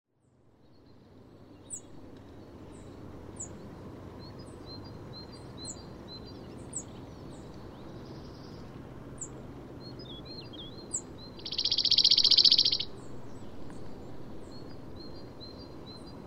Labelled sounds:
Cirl Bunting (Emberiza cirlus)
- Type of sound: call, flight call, song
- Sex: male
- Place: Deidesheim (near Bad Dürkheim), Rhineland-Palatinate, Germany
- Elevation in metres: 190
- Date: 2013-03-28 11:35
- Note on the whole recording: Same birds as XC128730 Two males in constant confrontation on border of territories in a patch of scrub and bushes in extensive farmed vineyards. One of the first warm and sunny days in spring. Equipment: Telinga Pro 7 Stereo Dat Mic, Sound Devices 702